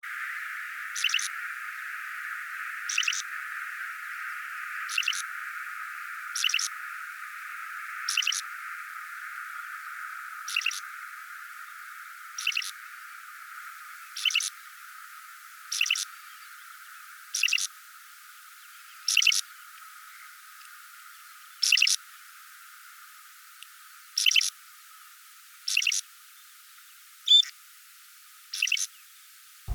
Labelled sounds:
Steppe Grey Shrike (Lanius pallidirostris)
- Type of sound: call
- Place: Yrgyz District, Aktobe, Kazakhstan
- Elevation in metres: 120
- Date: 2014-04-28 18:30